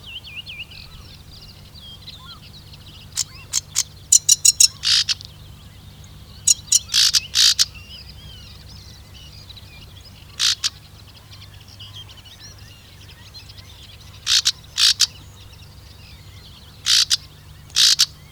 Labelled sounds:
Sedge Warbler (Acrocephalus schoenobaenus)